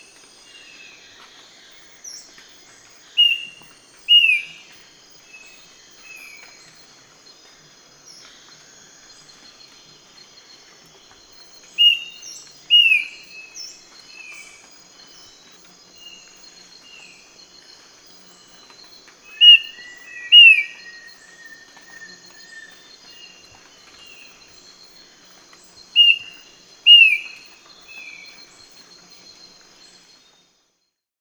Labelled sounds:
Chestnut-backed Antbird (Poliocrania exsul)
- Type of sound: song